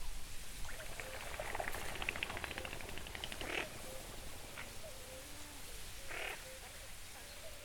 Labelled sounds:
Common Pochard (Aythya ferina)
- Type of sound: call
- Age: adult
- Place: Arrondissement de Châlons-en-Champagne (near Belval-en-Argonne), Marne, Grand Est, France
- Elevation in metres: 160
- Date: 2022-06-01 20:29